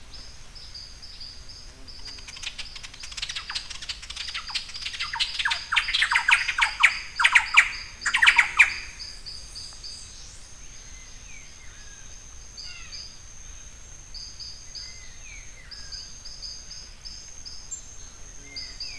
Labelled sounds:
Thrush-like Wren (Campylorhynchus turdinus)
- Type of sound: song
- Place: Carajás, Salobo area, Pará, Brazil
- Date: 2005-01-15 09:30
- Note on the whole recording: ID certainty 100%. (Archiv. tape 354 side B track 27 seq. A)